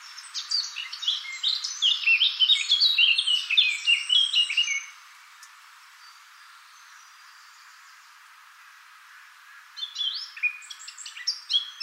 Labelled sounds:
Eurasian Blackcap (Sylvia atricapilla)
- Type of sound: song